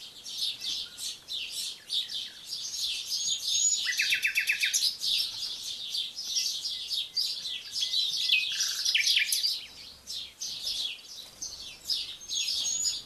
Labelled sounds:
House Sparrow (Passer domesticus)